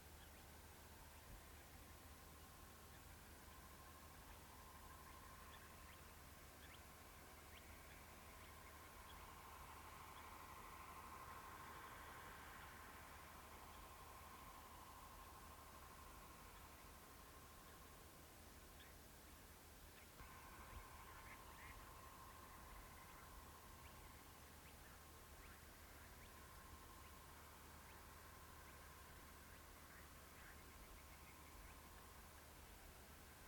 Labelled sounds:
Spotted Crake (Porzana porzana)
- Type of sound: song